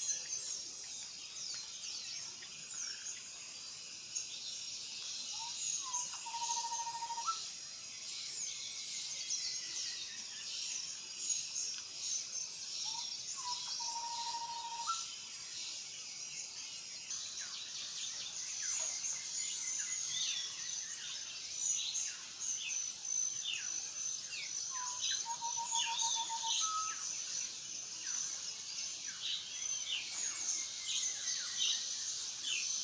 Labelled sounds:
Rufous-and-white Wren (Thryophilus rufalbus)
- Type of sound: song